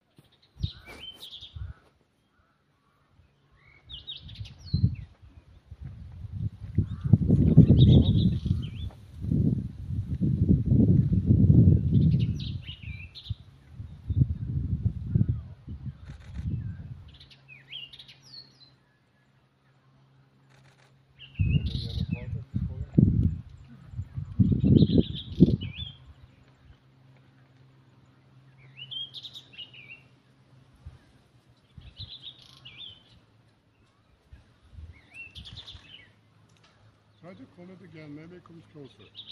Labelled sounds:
Little Rock Thrush (Monticola rufocinereus)
- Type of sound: song
- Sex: male
- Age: adult
- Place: Oldonyosambu, Arusha, Tanzania
- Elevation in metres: 1800
- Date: 2022-11-06 11:34